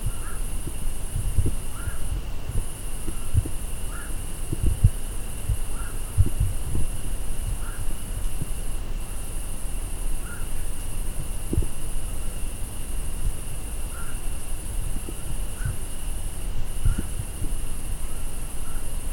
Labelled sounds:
Black-crowned Night Heron (Nycticorax nycticorax)
- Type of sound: nocturnal flight call